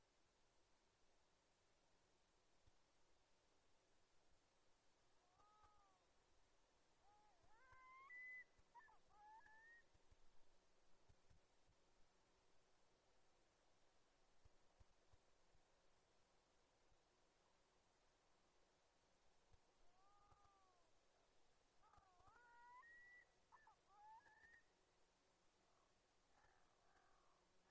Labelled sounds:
Pacific Loon (Gavia pacifica)
- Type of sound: call
- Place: Pamitchtuk Lake, Alaska, United States
- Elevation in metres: 565
- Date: 2019-06-19
- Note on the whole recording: Site located above the northern shoreline of Pamitchtuk Lake, about 45 meters from the shore. The slope above the site was thick with low vegetation. Soil between the shore and the microphone was very soft, fine textured, and muddy. Viereck Class II.C.1.a. Closed Low Dwarf Birch Scrub